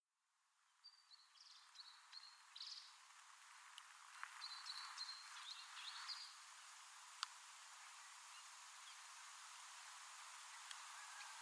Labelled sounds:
Marsh Warbler (Acrocephalus palustris)
- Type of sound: song
- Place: Vigonza, Provincia di Padova, Veneto, Italy
- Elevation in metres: 10
- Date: 2017-07-08 07:00